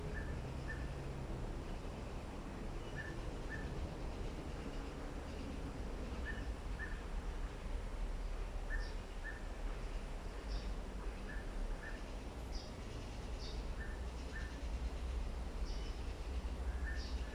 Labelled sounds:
Hooded Pitta (Pitta sordida)
- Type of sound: song
- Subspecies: mulleri
- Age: adult
- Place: Stapok area of Batu Kawa, Bahagian Kuching, Sarawak, Malaysia
- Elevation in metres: 10
- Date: 2021-05-01 10:48
- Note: A bird heard calling for some time in dense undergrowth. Likely the same bird as the one heard more than 30 minutes earlier recorded in XC821713